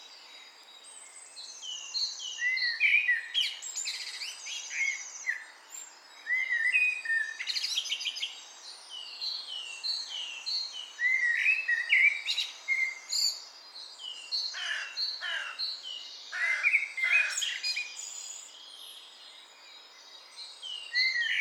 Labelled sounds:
Common Blackbird (Turdus merula)
- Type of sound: song
- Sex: male
- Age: adult
- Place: Basildon District (near Billericay), Essex, England, United Kingdom
- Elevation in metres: 70
- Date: 2020-04-09 06:30
- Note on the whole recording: Recorded on a housing estate in Essex, UK. The bird was in a tree adjacent to houses. Recorded with Sennheiser K6/ME66 with Rycote Softie attached to a Zoom H5. Minimal editing with Audacity